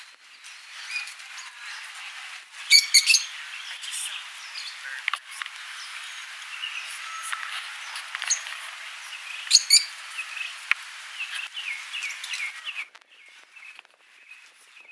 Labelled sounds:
Rosy-faced Lovebird (Agapornis roseicollis)
- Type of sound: call
- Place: Paradise Valley, Maricopa County, Arizona, United States
- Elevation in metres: 420
- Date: 2019-04-14 10:30
- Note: Two calls from single individual nearby in palo verde bush in large courtyard behind main restaurant of Marriott Camelback Resort